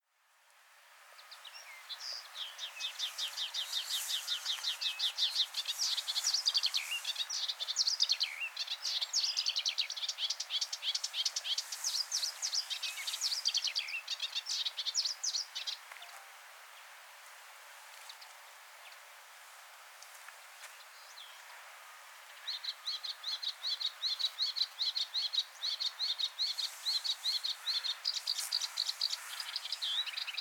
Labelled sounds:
Melodious Warbler (Hippolais polyglotta)
- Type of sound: song
- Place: Solihull District (near Hampton in Arden), West Midlands, England, United Kingdom
- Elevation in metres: 100
- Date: 2015-06-12 14:30
- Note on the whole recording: Same bird as recording XC252578. Bird was singing near an organic recycling plant (machinery in the background). A true rarity in the Midlands, this bird attracted quite some regional birders, hence some human disturbance. The song contains some excellent imitations of e.g. Barn Swallow, Long-tailed Tit, Blackbird, House Sparrow, Chiffchaff, and White/Pied Wagtail. Recording was modified slightly: noise removal, high-pass filtering. Natural interval between vocalisations